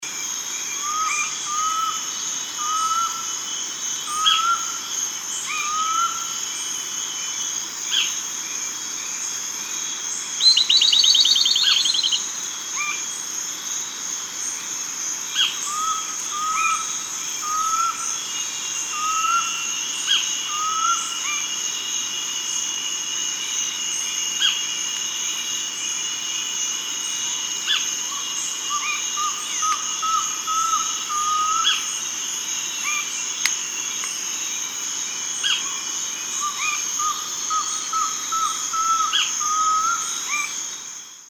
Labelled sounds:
Slaty-backed Forest Falcon (Micrastur mirandollei)
- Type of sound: song
- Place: Parque Nacional da Amazônia, Brazil
- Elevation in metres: 50
- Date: 2000-09-04 5:26